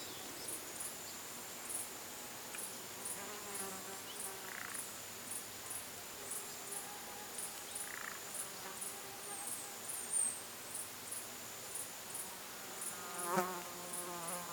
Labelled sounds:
Red-breasted Flycatcher (Ficedula parva)
- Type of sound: song